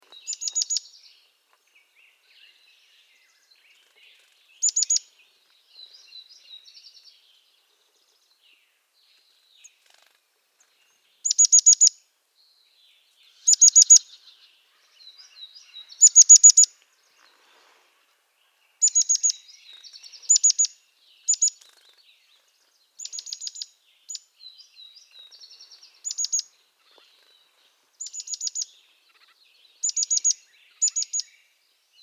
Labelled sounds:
Bridled Titmouse (Baeolophus wollweberi)
- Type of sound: call, song
- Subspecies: phillipsi
- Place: Rucker Canyon, Chiricahua Mountains, United States
- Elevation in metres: 1800
- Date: 2020-05-05 05:31